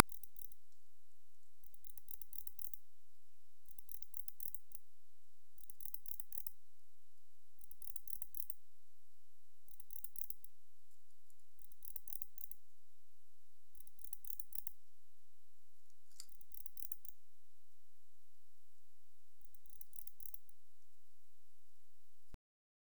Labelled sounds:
Balkan Saw Bush-cricket (Barbitistes yersini)
- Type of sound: calling song
- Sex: male
- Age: adult
- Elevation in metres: 1350
- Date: 2017-06-28 18:08
- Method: studio recording
- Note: original filename: Barbitistesyersini2017_08 M00067.WAV, in Droso-Röhrchen